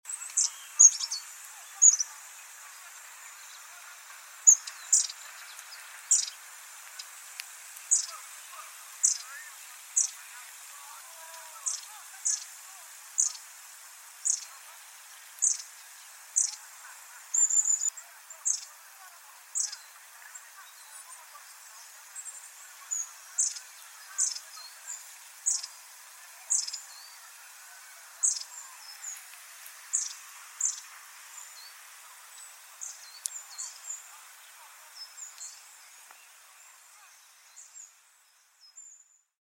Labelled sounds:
Long-tailed Tit (Aegithalos caudatus)
- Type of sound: call, flight call
- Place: Rua do Castro Máximo, São Vicente, Braga, Portugal
- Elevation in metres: 180
- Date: 2022-05-17 11:22